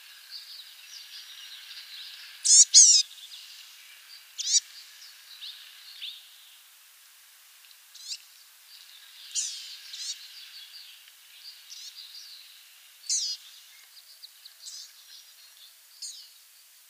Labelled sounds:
Blue-grey Gnatcatcher (Polioptila caerulea)